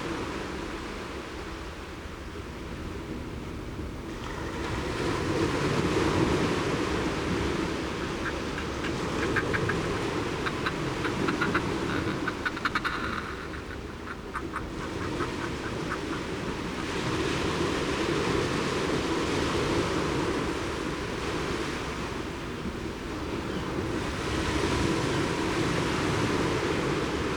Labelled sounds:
Northern Fulmar (Fulmarus glacialis)
- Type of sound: call